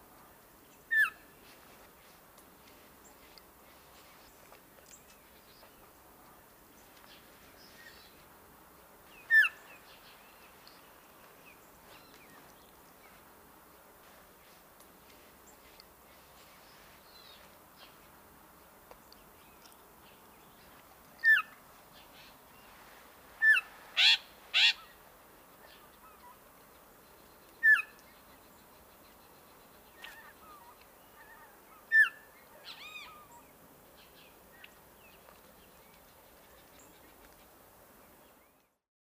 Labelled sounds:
Audubon's Oriole (Icterus graduacauda)
- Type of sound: call